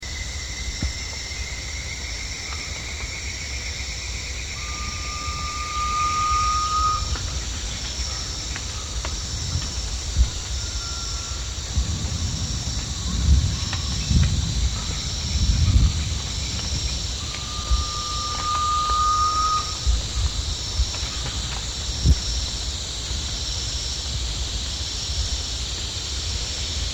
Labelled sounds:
Black-crowned Pitta (Erythropitta ussheri)
- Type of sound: song
- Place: Sabah: Sepilok, Borneo, Malaysia
- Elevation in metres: 30
- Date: 1996-12-24 09:30